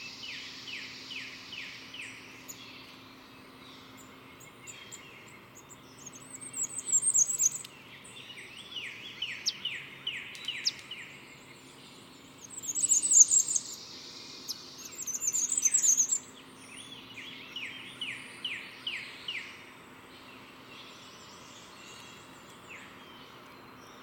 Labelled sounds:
Bay-breasted Warbler (Setophaga castanea)
- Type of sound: song